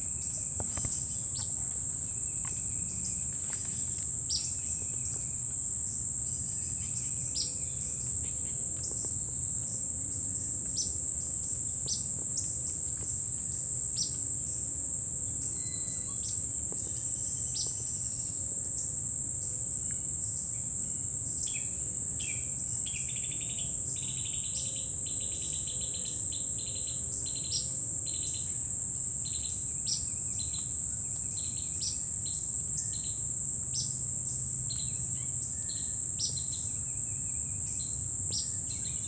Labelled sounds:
Yellow-bellied Flycatcher (Empidonax flaviventris)
- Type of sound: call
- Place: Red River National Wildlife Refuge- Headquarters Unit, Bossier Parish, Louisiana, United States
- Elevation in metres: 50
- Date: 2015-08-22 09:39
- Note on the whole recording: Fol xc269778. Same bird. Possible Swainson's Warbler? (not listed but rarely gives brief song in fall) after 1 min, 45. Phone is five two-noted phrases after that. Photos clearly showing identity of the bird in this recording were obtained